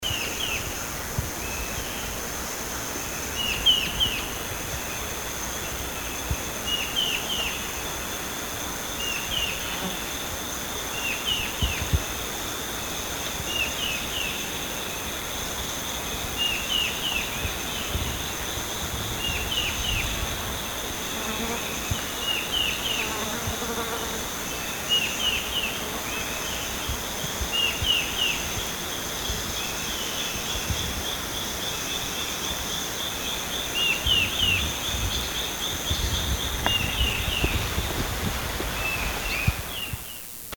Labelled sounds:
Peruvian Warbling Antbird (Hypocnemis peruviana)
- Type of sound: call
- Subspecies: saturata
- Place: Orellana: 'Maxus' road km 37 (27 km SSE Pompeya), Ecuador
- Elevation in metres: 250
- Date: 1994-07-04